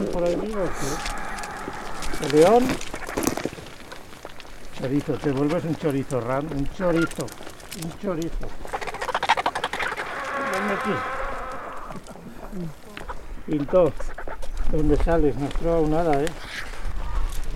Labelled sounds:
Griffon Vulture (Gyps fulvus)
- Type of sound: call